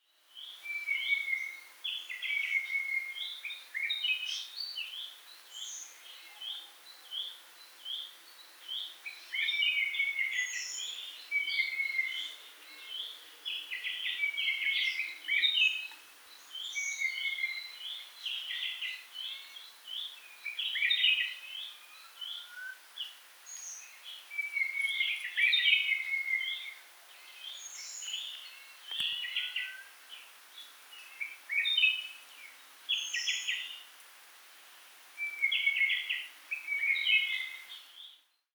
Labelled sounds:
Banded Bay Cuckoo (Cacomantis sonneratii)
- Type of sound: song
- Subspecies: sonneratii
- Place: Phou Phamarn Rock View Point, Phou Hin Poun NPA, Khammouane, Laos
- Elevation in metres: 480
- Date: 2022-03-01 06:30
- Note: Same as XC707597, singing shortly after dawn in forest